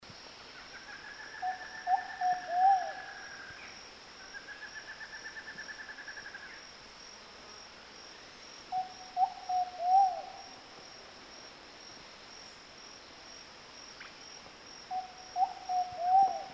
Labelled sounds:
Short-billed Pigeon (Patagioenas nigrirostris)
- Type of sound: song
- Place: Rio Bravo Research Area, Orange Walk Dist., Belize
- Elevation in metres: 100
- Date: 1994-02-20